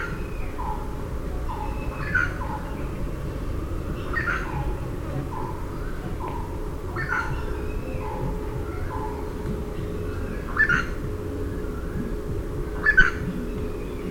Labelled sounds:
Grey Treepie (Dendrocitta formosae)
- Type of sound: call